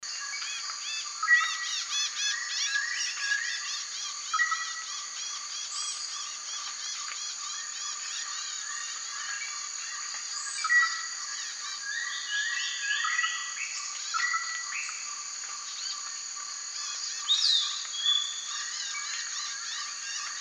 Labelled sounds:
Lesser Cuckooshrike (Lalage fimbriata)
- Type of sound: call
- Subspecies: compta
- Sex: female, male
- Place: Teupah Selatan, Kabupaten Simeulue, Aceh, Indonesia
- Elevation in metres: 60
- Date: 2019-08-31 07:13